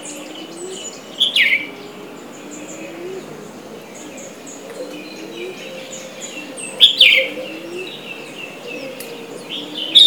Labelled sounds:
Red-whiskered Bulbul (Pycnonotus jocosus)